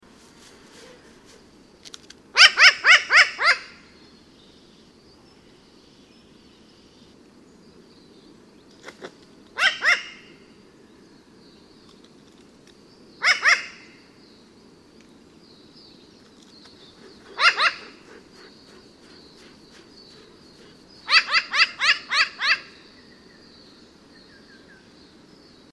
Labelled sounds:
New Caledonian Crow (Corvus moneduloides)
- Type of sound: call
- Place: Les Grandes Fongeres, Farino, New Caledonia, France
- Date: 2009-07-03